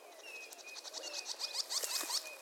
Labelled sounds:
Scissor-tailed Kite (Chelictinia riocourii)
- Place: Ndiedieng (near Kaolack), Kaolack, Kaolack Region, Senegal
- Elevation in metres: 0
- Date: 2023-02-07 07:30